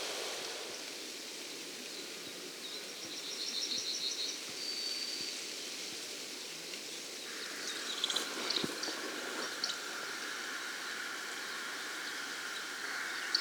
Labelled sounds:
Pine Bunting (Emberiza leucocephalos)